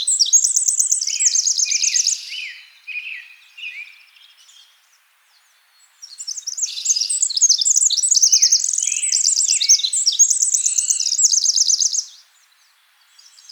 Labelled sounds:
Pacific Wren (Troglodytes pacificus)
- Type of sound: song